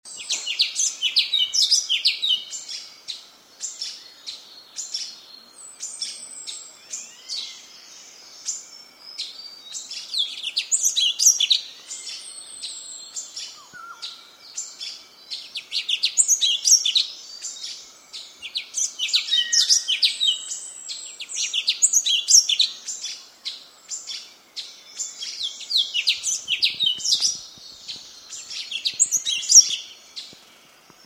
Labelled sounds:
Orange-bellied Leafbird (Chloropsis hardwickii)
- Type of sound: song
- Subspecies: hardwickii
- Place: Below Bompu Camp Eagles Nest, India
- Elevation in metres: 2200
- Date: 2013-04-05 08:30